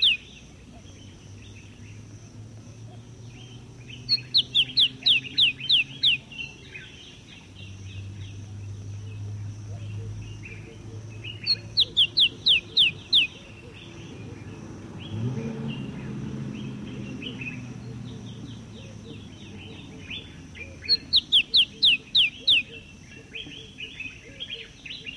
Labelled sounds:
Splendid Sunbird (Cinnyris coccinigastrus)
- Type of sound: song